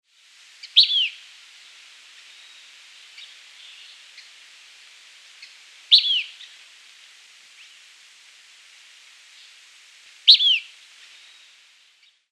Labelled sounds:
Tropical Pewee (Contopus cinereus)
- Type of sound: song
- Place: PN Iguazu, Misiones, Argentina